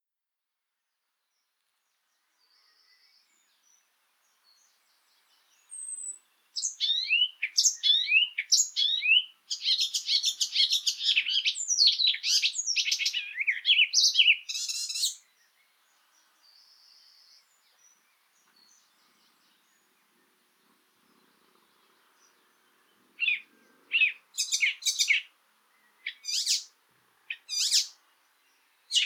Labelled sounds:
Icterine Warbler (Hippolais icterina)
- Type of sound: song
- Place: Midsland, Terschelling, Friesland, Netherlands
- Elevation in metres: 0
- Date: 2018-05-20 09:55